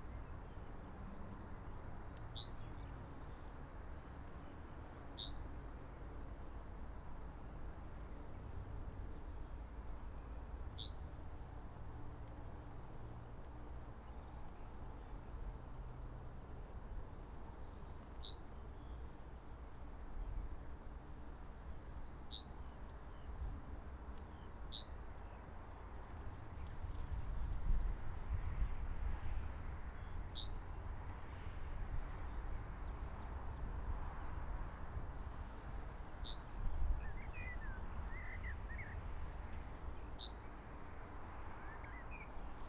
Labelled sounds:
Yellowhammer (Emberiza citrinella)
- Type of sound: call